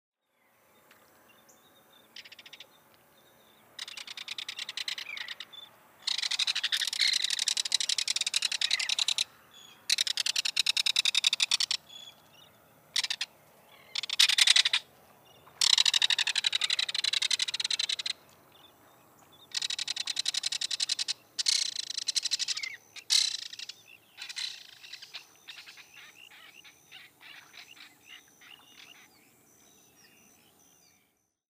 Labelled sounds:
Belted Kingfisher (Megaceryle alcyon)
- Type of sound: call, flight call
- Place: Pine Island Conservation Area, Merritt Island, Florida, United States
- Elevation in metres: 0
- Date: 2015-08-17 07:37
- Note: interacting pair on edge of lagoon, one perched by me